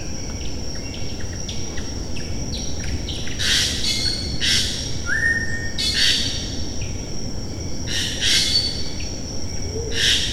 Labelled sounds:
Hair-crested Drongo (Dicrurus hottentottus)
- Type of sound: song